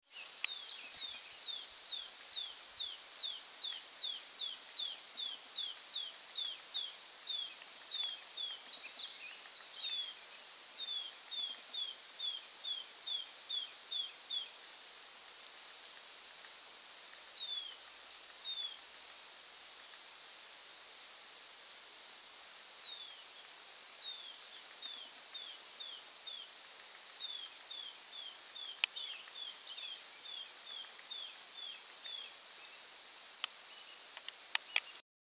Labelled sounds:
Crescent-chested Puffbird (Malacoptila striata)
- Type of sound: song
- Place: Belo Oriente, Minas Gerais, Brazil
- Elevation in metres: 260
- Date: 2014-03-28 11:00